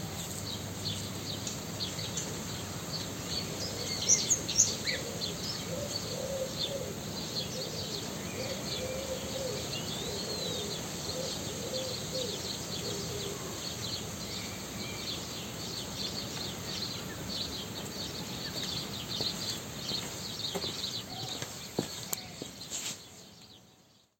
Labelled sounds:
Common Wood Pigeon (Columba palumbus)
- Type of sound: song